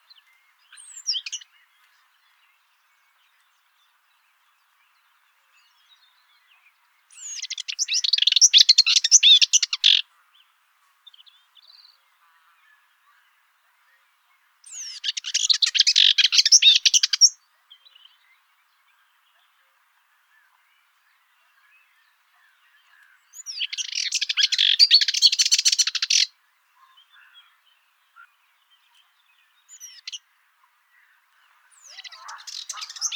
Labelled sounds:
Common Whitethroat (Curruca communis)